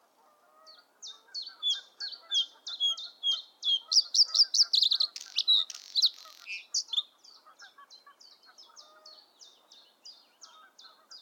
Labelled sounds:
Bluethroat (Luscinia svecica)
- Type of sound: song
- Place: Kalmthout, Antwerpen, Vlaanderen, Belgium
- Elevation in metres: 20
- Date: 2020-03-31 00:00